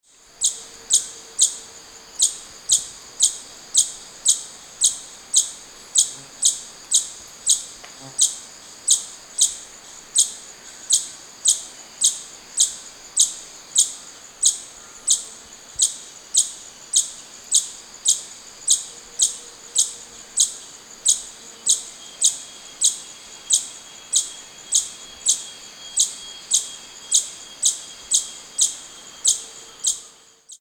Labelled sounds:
Long-tailed Hermit (Phaethornis superciliosus)
- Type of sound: lekking bird
- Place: Mont Itoupé, French Guiana
- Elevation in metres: 650
- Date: 2010-10-08